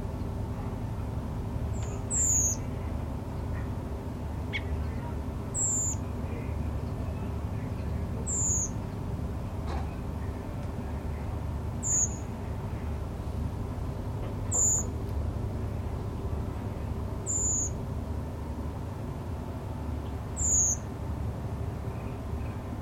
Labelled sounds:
Redwing (Turdus iliacus)
- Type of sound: call